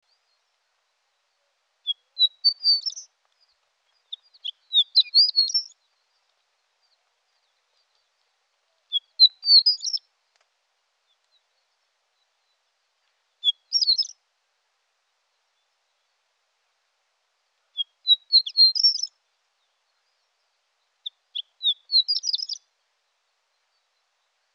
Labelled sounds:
Horned Lark (Eremophila alpestris)
- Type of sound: song
- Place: Toubkal National Park (near Oukaimeden), Al Haouz, Marrakesh-Tensift-El Haouz, Morocco
- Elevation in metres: 2600
- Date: 1993-05-03 17:30